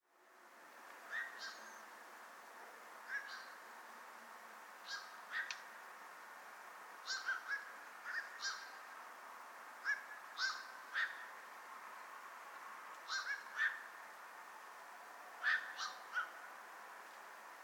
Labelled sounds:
Black-crowned Night Heron (Nycticorax nycticorax)
- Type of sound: nocturnal flight call
- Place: Coulaines, Sarthe, Pays de la Loire, France
- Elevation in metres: 50
- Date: 2022-10-30 21:00